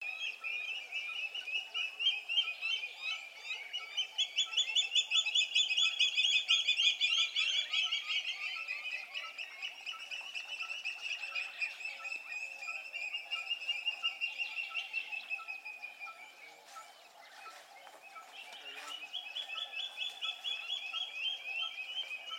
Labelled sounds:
Senegal Thick-knee (Burhinus senegalensis)
- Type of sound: call, song
- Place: West Gonja, Northern Region, Ghana
- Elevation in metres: 240
- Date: 2023-01-08 07:30